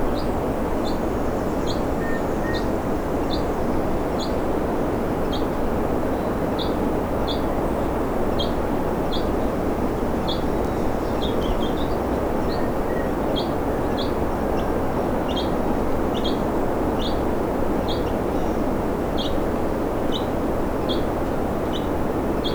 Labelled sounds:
Choco Tyrannulet (Zimmerius albigularis)
- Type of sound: begging call
- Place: Distrito Metropolitano de Quito, Pichincha, Parroquia Nanegalito, Nueva Granada, Hacienda Los Yumbos, Ecuador
- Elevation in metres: 1600
- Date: 2024-03-22 12:03